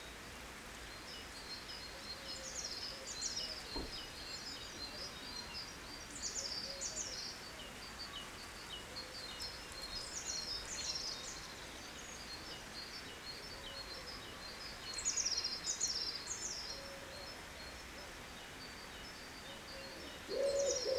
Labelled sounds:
Common Wood Pigeon (Columba palumbus)
- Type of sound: song